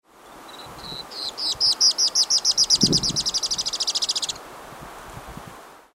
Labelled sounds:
Many-striped Canastero (Asthenes flammulata)
- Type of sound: song
- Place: PNN Los Nevados, Cascada Huali, Tolima, Colombia
- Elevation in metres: 4000
- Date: 2019-06-20 14:00